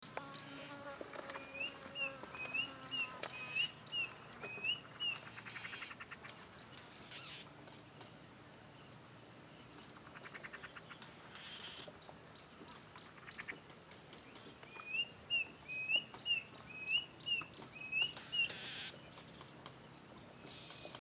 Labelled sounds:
Klaas's Cuckoo (Chrysococcyx klaas)
- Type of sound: song
- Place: Gwassi Foothills West, Homa Bay County, Kenya
- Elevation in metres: 1400
- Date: 2020-03-05 09:00